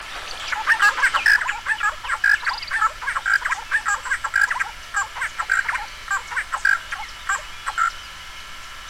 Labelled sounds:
Giant Wren (Campylorhynchus chiapensis)
- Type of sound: song
- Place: Puerto Arista, Chiapas, Mexico
- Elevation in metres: 0
- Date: 2001-03-17 09:00
- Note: ID certainty 100%. (Archiv. tape 123 side B track 31 seq. A)